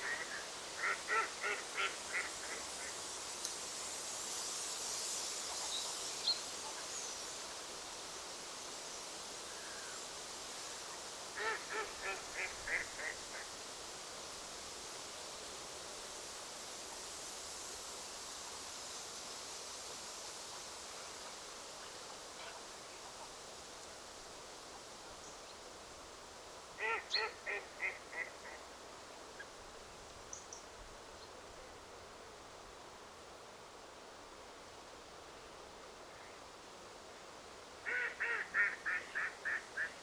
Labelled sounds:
Mallard (Anas platyrhynchos)
- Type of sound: call